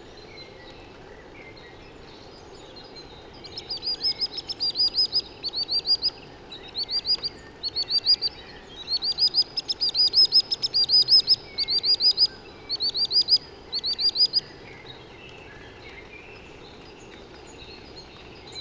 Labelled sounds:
Common Sandpiper (Actitis hypoleucos)
- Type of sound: song